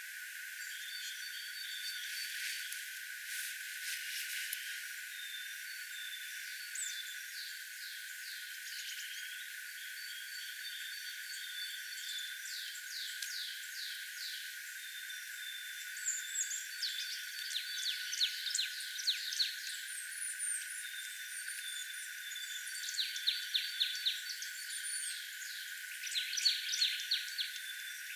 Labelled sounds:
Marsh Tit (Poecile palustris)
- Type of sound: song